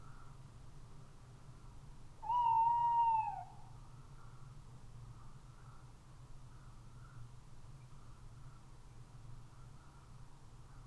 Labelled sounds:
Tawny Owl (Strix aluco)
- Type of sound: call
- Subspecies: aluco
- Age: adult
- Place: Ryedale District, (near Helperthorpe), North Yorkshire, England, United Kingdom
- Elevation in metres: 70
- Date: 2020-05-05 02:05
- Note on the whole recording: Tawny owl call ... xlr mics in a SASS on tripod to Zoom H5 ... not filtered ... background noise ... taken from extended recording ... the bird calls ... lots of space and then calls after 2:18 ... then calls regularly every minute ... ish ... no idea if this is a contact call for the female ... or a boundary call disclosing territory